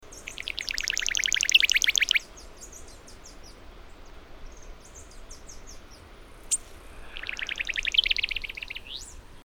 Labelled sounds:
Tit-like Dacnis (Xenodacnis parina)
- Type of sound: song
- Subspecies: parina
- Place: Soraypampa, Cuzco, Peru
- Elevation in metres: 3900
- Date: 2011-03-22 11:40
- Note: natural vocalizations; second strophe given in flight